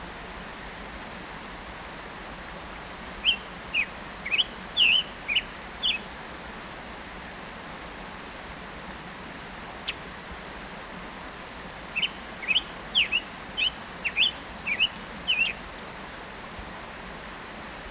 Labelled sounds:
Hepatic Tanager (Piranga hepatica)
- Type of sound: call, song
- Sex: male
- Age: adult
- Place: Madera Canyon--Whitehouse Picnic Area, Pima County, Arizona, United States
- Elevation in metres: 1400
- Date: 2019-05-04 08:00
- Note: Recording is of an immature male (female-type plumage with red in throat), presumably a first-year bird. Noise floor is from running water in Madera Creek